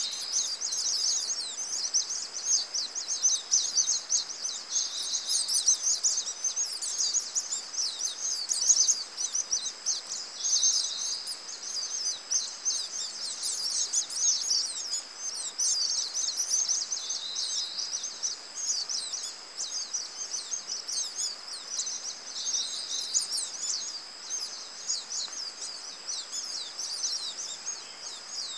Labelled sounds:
Hume's White-eye (Zosterops auriventer)
- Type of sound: call